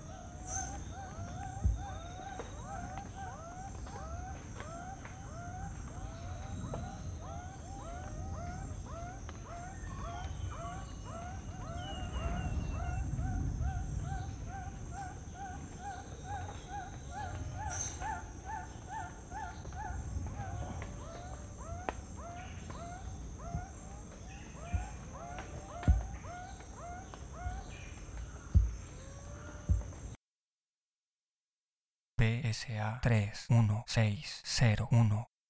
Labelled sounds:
Black-tailed Trogon (Trogon melanurus)
- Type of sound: song